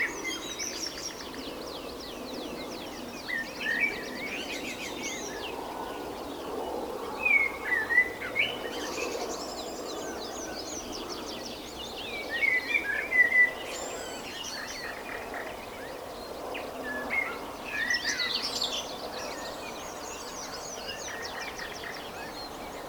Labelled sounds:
Common Blackbird (Turdus merula)
- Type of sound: song